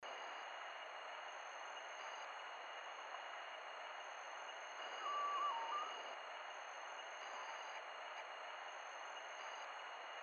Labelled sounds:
Sunda Frogmouth (Batrachostomus cornutus)
- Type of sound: call
- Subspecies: unknown
- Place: North Siberut, Kepulauan Mentawai, West Sumatra, Indonesia
- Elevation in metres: 50
- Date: 2019-08-24 04:59